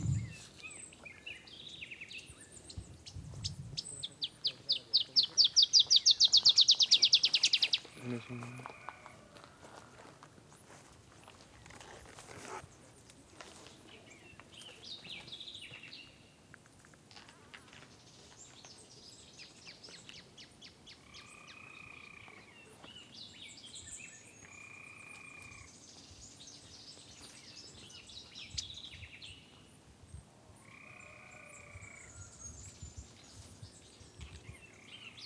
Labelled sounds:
Black-crested Warbler (Myiothlypis nigrocristata)
- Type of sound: call, song
- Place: Floresta de la sabana, Cerros de Torca, La Calera, Cundinamarca, Colombia
- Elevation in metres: 3100
- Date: 2019-12-19 06:51